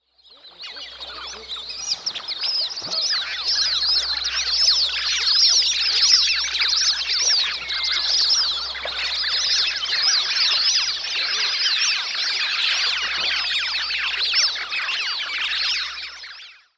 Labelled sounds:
Plumed Whistling Duck (Dendrocygna eytoni)
- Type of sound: call
- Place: Kakadu National Park (near Kakadu), Northern Territory, Australia
- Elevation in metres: 10
- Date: 2012-11-14 09:00